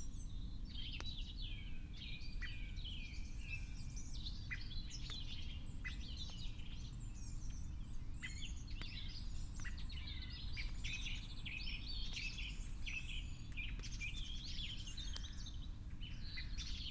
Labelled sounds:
European Robin (Erithacus rubecula)
- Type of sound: song